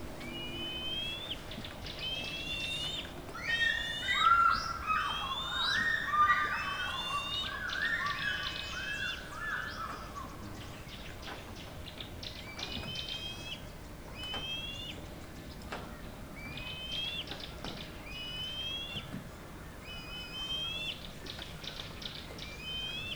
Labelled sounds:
African Fish Eagle (Haliaeetus vocifer)
- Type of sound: begging call, call
- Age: adult, juvenile
- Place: Hell's Gate (near Sulmac Village), Naivasha, Nakuru County, Kenya
- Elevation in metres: 1900
- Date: 2023-10-22 06:00
- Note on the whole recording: Not modified. The garden of Elsamere Lodge. A young bird was calling (begging for food?) and then an adult cried loud